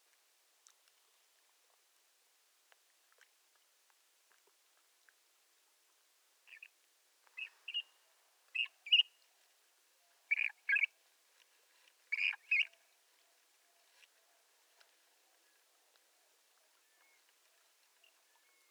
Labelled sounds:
Western Grebe (Aechmophorus occidentalis)